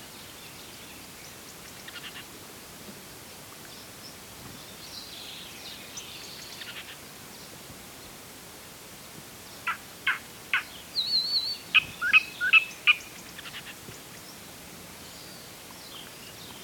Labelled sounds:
Patagonian Mockingbird (Mimus patagonicus)
- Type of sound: song